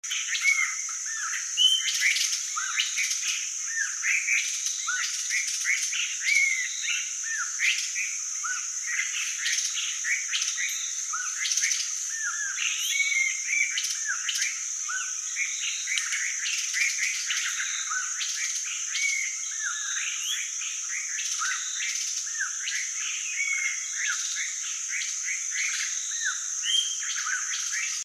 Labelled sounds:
Red-billed Scimitar Babbler (Pomatorhinus ochraceiceps)
- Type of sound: call
- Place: Tambon Nam Nao, Amphoe Nam Nao, Chang Wat Phetchabun, Thailand
- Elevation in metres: 850
- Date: 2017-02-09 10:30